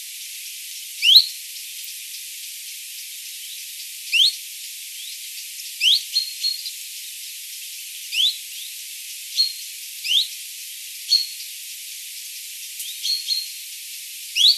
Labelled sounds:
Common Chaffinch (Fringilla coelebs)
- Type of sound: call
- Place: Latrille, Pyrénées-Atlantiques, Aquitaine, France
- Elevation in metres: 190
- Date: 2013-08-08 08:00
- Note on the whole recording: 2 birds emitting different calls